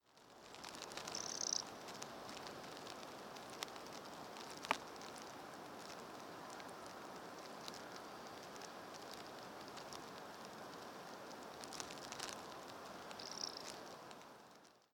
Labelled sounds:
Mistle Thrush (Turdus viscivorus)
- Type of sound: nocturnal flight call
- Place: Tarnos, Landes, Nouvelle-Aquitaine, France
- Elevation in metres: 40
- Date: 2022-02-17 01:27